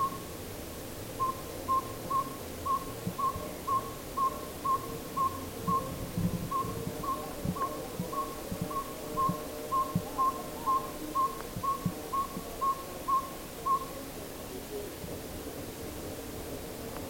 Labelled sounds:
Northern Saw-whet Owl (Aegolius acadicus)
- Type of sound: call